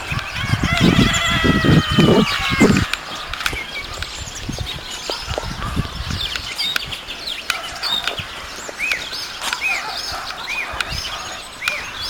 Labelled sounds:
Song Thrush (Turdus philomelos)
- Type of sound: song